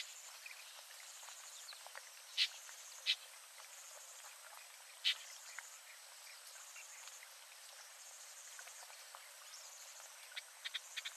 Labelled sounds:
Black-headed Weaver (Ploceus melanocephalus)